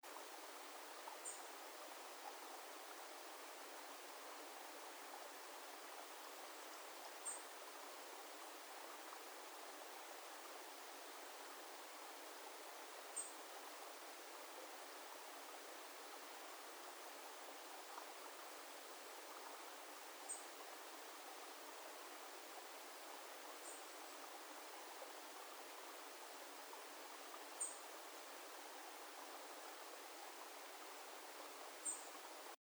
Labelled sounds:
European Robin (Erithacus rubecula)
- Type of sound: call
- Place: Bobingen / Schwettinger -in Bayern, Germany
- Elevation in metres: 516
- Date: 2018-11-09